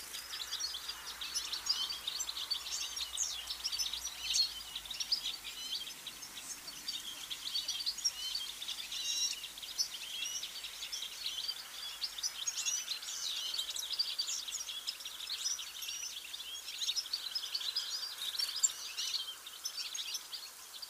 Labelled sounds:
European Goldfinch (Carduelis carduelis)